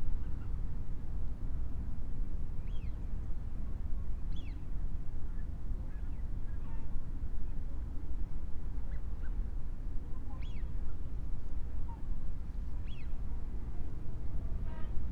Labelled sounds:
Eurasian Wigeon (Mareca penelope)